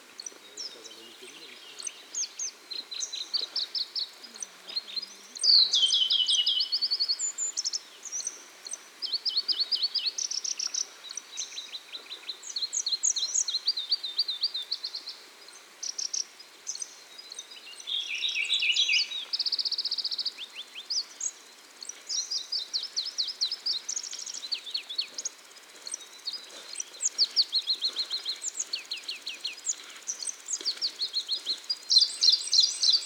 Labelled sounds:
Pallas's Leaf Warbler (Phylloscopus proregulus)
- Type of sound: imitation, song
- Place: Bol'shaya Rechka, Irkutsky District, Irkutskaya oblast', Russian Federation
- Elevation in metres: 460
- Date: 2019-06-29 08:00